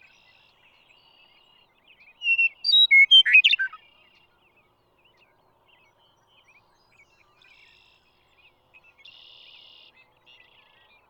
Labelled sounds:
Western Meadowlark (Sturnella neglecta)
- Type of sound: song